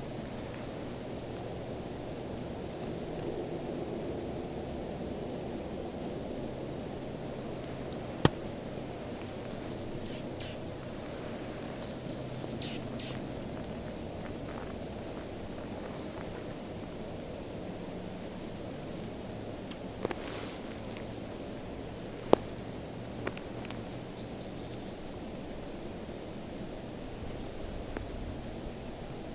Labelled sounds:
Goldcrest (Regulus regulus)